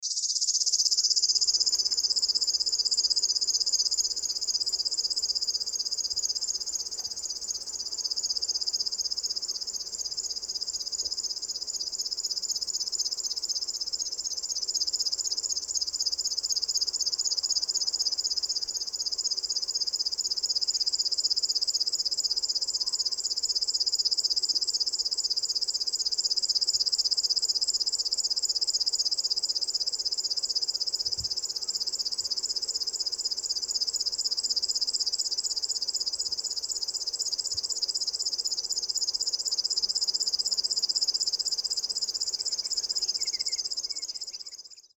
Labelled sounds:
River Warbler (Locustella fluviatilis)
- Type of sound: song
- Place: Stange, Hedmark, Norway
- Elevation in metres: 150
- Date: 2013-06-01 23:00